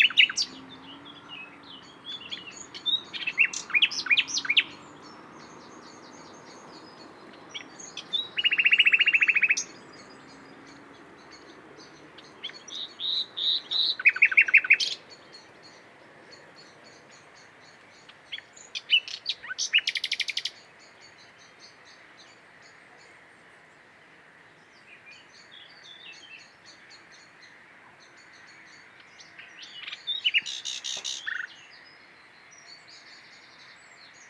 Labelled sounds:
Common Nightingale (Luscinia megarhynchos)
- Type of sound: song